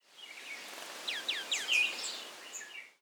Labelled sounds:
Mauritius Fody (Foudia rubra)
- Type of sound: call
- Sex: male
- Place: Alexandra Falls, Black River Gorges National Park, Savanne District, Mauritius
- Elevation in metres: 700
- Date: 2017-10-03 11:50
- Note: 3 downslurred notes produced by a male. High-pass filtered (1000Hz, 6dB)